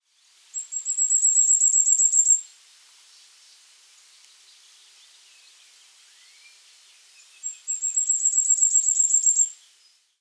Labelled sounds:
Common Firecrest (Regulus ignicapilla)
- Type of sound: song
- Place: Tarifa, Spain
- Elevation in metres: 30
- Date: 2015-03-28 12:30